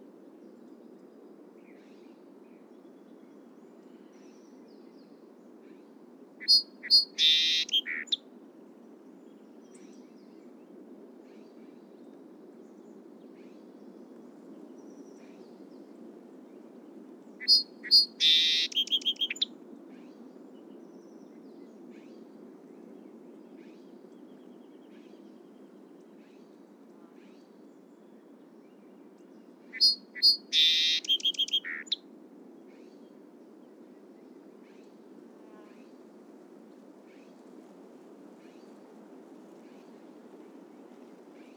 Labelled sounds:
Song Sparrow (Melospiza melodia)
- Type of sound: song